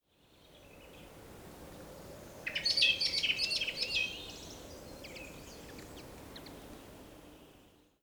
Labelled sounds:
Common Blackbird (Turdus merula)
- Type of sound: call
- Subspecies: mauritanicus
- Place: Forêt du Remel, Menzel Jemil, Gouvernorat de Bizerte, Tunisia
- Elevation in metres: 30
- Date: 2015-05-11 18:30